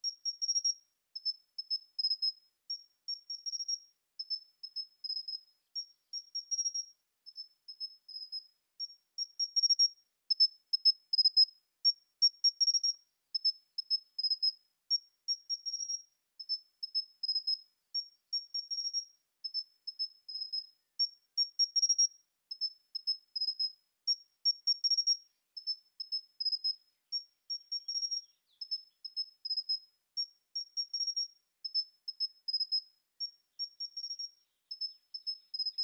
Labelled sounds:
Spotted Elachura (Elachura formosa)
- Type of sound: song